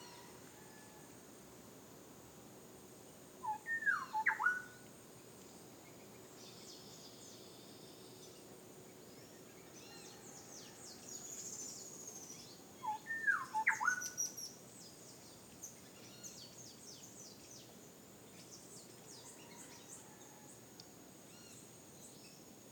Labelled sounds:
Black-bellied Wren (Pheugopedius fasciatoventris)
- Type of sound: song
- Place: Portobelo, Provincia de Colón, Panama
- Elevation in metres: 90
- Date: 2017-09-23 09:00